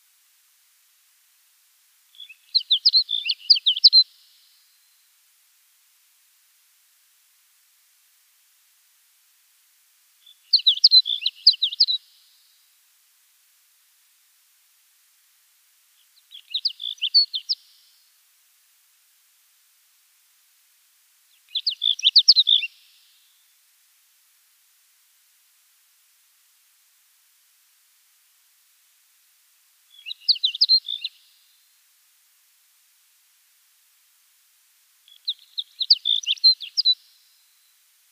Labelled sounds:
Bell's Sparrow (Artemisiospiza belli)